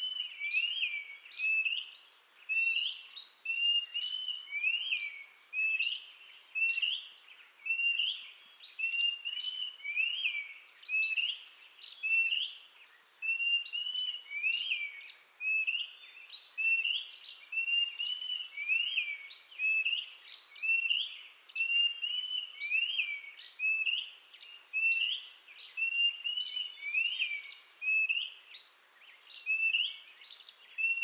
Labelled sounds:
Greater Pewee (Contopus pertinax)
- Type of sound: dawn song